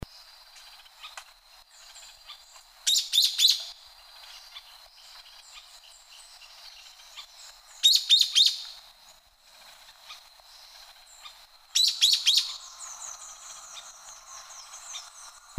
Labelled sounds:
Black-billed Scythebill (Campylorhamphus falcularius)
- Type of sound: call
- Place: Sao Jose dos Campos, state of Sao Paulo, Brazil
- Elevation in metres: 700
- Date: 2011-06-22 09:30